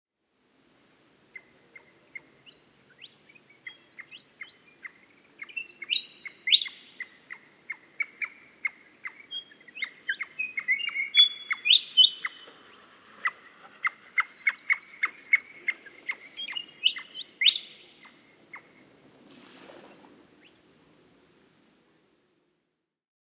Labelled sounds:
Pink-eared Duck (Malacorhynchus membranaceus)
- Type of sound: call
- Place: Mount Wood Homestead area, Sturt NP, New South Wales, Australia
- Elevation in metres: 130
- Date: 2020-08-28 02:30
- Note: Calls from a bird in flight